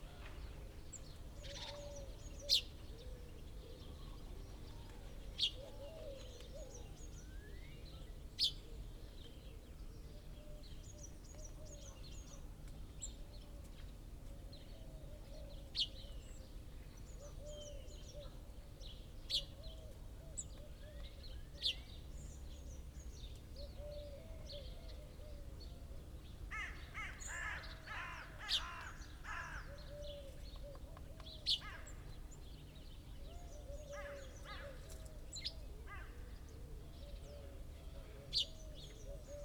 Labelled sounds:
Eurasian Tree Sparrow (Passer montanus)
- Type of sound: call, flight call
- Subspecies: montanus
- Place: Ryedale District, (near Helperthorpe), North Yorkshire, England, United Kingdom
- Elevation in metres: 80
- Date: 2021-01-24 08:49